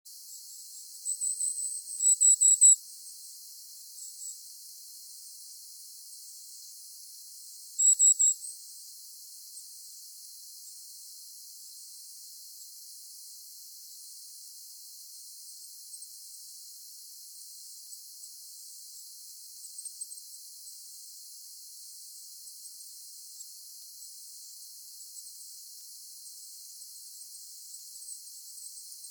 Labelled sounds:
Goldcrest (Regulus regulus)
- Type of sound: contact call
- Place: Augsburg-Stadtwald - HoBuaWe, Germany
- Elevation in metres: 490
- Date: 2013-02-12 16:30
- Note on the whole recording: in mixed forest at snow - sound was trapped ...habi: 'HoBuWe -befor.pfa-IN 3' ...belongs to: XC121519